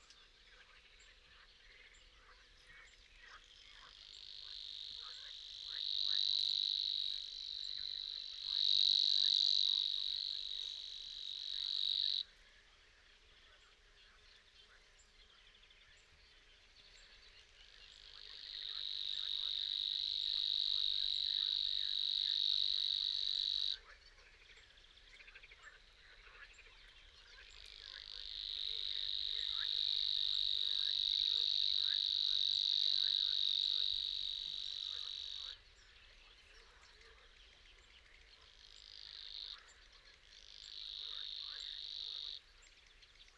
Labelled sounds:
Savi's Warbler (Locustella luscinioides)
- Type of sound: song
- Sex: male
- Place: Uckermark (near Schwedt), Gatow, Fiddichower Polder, Brandenburg, Germany
- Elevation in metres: 0
- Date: 2023-06-18 20:04